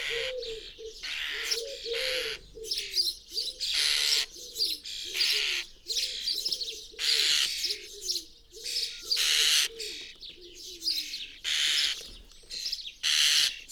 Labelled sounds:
Common Starling (Sturnus vulgaris)
- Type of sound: call
- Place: Ryedale District (near Helperthorpe), North Yorkshire, England, United Kingdom
- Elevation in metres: 80
- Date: 2018-05-31 05:30
- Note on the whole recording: Starling call ... not filtered ... parabolic ... background noise ... close to nest site